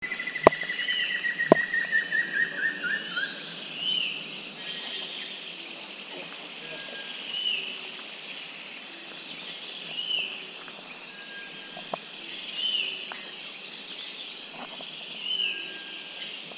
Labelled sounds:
Spot-winged Antshrike (Pygiptila stellaris)
- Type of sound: call
- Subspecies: stellaris
- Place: Cujubim, Rondônia, Brazil
- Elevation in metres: 110
- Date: 2014-11-13 07:00
- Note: FCF1215 - Fonoteca Casa da Floresta